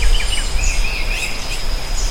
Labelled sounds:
Yellow-browed Shrike-Vireo (Vireolanius eximius)
- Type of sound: song
- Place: Guaduas, Cundinamarca, Colombia
- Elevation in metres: 1400
- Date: 2017-02-11 08:00
- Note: Another call of the male 2 minustes after the first cut as XC389996